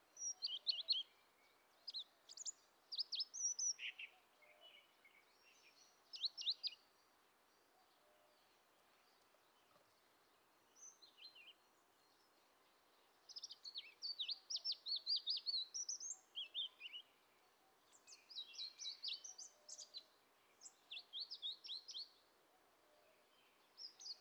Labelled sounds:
Pallas's Leaf Warbler (Phylloscopus proregulus)
- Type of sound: song